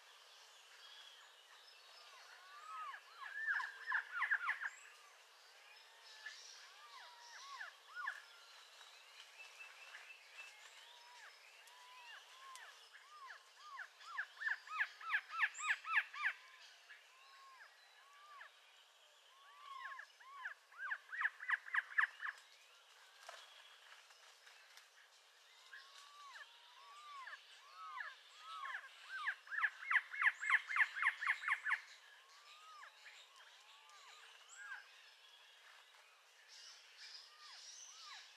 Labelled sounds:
Citreoline Trogon (Trogon citreolus)